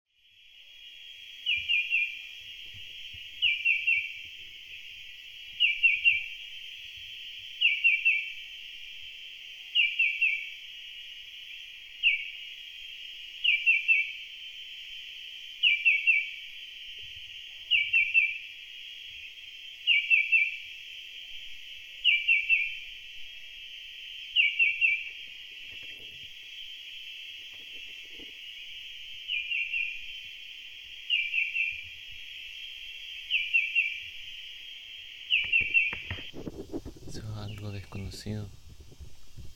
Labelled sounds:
Green Shrike-Vireo (Vireolanius pulchellus)
- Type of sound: song
- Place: Pipeline Road, Panama
- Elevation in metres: 70
- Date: 2014-02-06 11:30